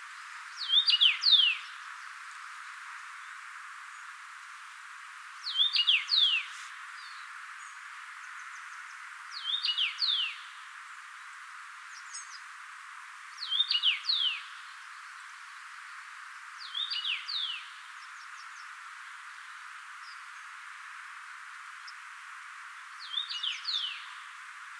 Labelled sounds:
Common Rosefinch (Carpodacus erythrinus)
- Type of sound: song